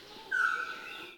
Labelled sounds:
Blue-rumped Pitta (Hydrornis soror)
- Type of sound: song
- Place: Phong Nha-Ke Bang National Park, Bo Trach District, Quang Binh province, Vietnam
- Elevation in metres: 260
- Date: 2013-01-13 08:56